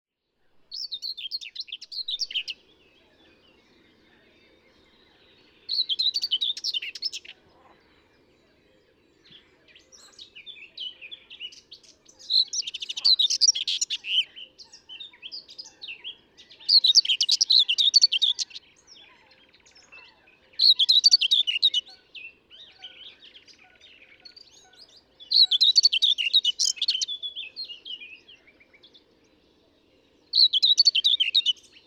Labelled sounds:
Common Whitethroat (Curruca communis)
- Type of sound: song
- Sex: male
- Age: adult
- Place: Arrondissement de Dijon (near Saint-Seine-sur-Vingeanne), Côte-d'Or, Bourgogne-Franche-Comté, France
- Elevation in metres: 220
- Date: 2023-05-01 08:30
- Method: in the hand